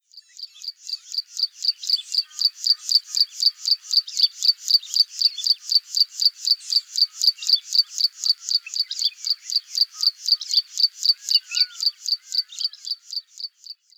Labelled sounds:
Black-chested Prinia (Prinia flavicans)
- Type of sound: call
- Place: Klerksdorp, Southern DC, North West, South Africa
- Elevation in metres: 1300
- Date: 2019-09-21 06:00
- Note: Bird calling from tall grass. Noise reduced